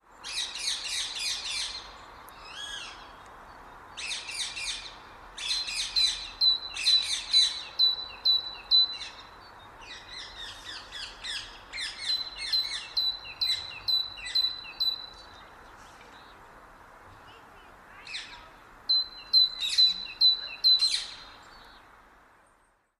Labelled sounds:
Rose-ringed Parakeet (Psittacula krameri)
- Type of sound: call
- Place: Langgewann, Heidelberg, Baden-Württemberg, DE (49.422, 8.678), Germany
- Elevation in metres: 110
- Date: 2021-03-22 15:27